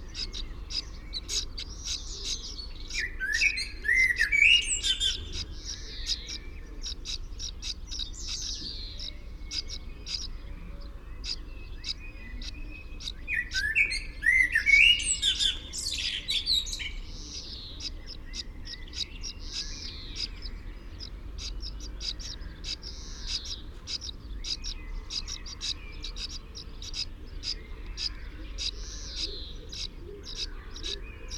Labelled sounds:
Common House Martin (Delichon urbicum)